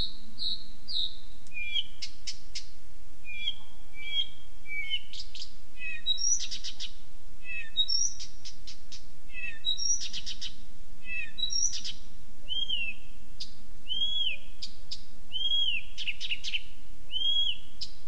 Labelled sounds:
Blyth's Reed Warbler (Acrocephalus dumetorum)
- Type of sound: song